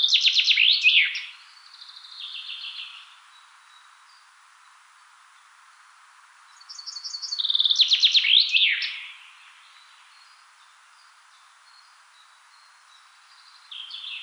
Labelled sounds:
Common Chaffinch (Fringilla coelebs)
- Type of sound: song